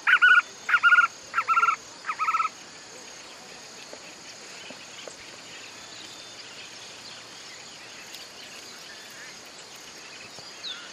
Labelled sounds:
White-eared Puffbird (Nystalus chacuru)
- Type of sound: song